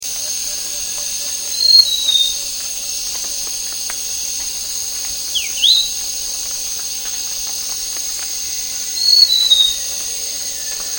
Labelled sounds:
Little Slaty Flycatcher (Ficedula basilanica)
- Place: PICOP, Bislig, Mindanao, Philippines
- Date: 2009-05-05 06:00